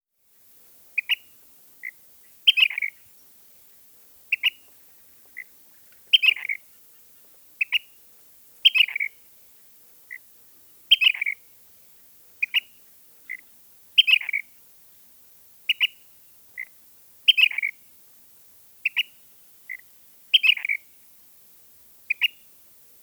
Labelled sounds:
Ash-throated Flycatcher (Myiarchus cinerascens)
- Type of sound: dawn song
- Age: adult
- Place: W Brown Bear Canyon Rd, Pima County, Arizona, United States
- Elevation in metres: 1100
- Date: 2022-05-07 04:49